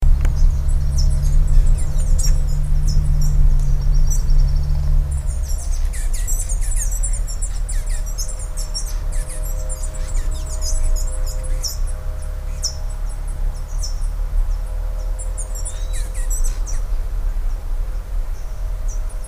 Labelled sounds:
Buff-throated Warbling Finch (Microspingus lateralis)
- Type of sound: call
- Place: Campos do Jordão, near State Park, SP, Brazil
- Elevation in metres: 1500
- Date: 2014-05-19 08:00